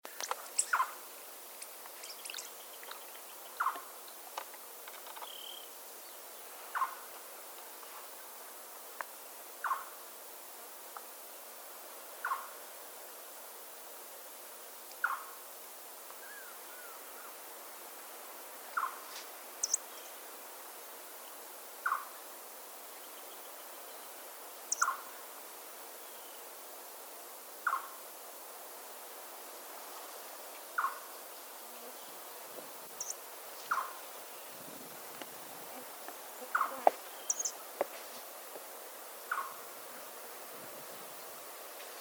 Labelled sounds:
Cinereous Tyrant (Knipolegus striaticeps)
- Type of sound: call, song
- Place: Agua Blanca, Santa Cruz, Bolivia
- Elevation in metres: 500
- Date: 2001-09-25 10:30
- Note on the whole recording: Natural vocalizations (with one song flight at the end) from a bird (same as in XC145430) in dense chaco woodland. Overcast and remarkably cool weather